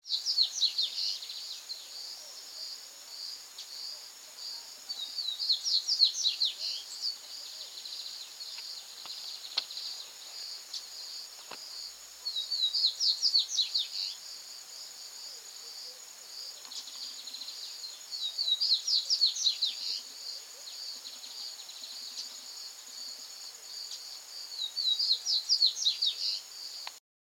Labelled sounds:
Double-collared Seedeater (Sporophila caerulescens)
- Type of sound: song
- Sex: male
- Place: Belo Oriente, Minas Gerais, Brazil
- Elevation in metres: 260
- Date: 2014-02-01 18:00